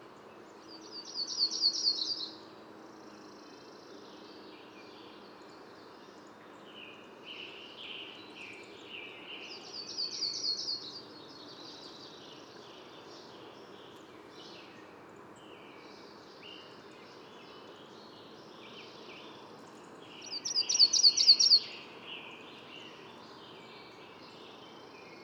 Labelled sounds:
Myrtle Warbler (Setophaga coronata)
- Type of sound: song
- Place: LC Gunn Park, Canada
- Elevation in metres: 600
- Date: 2022-06-30 08:00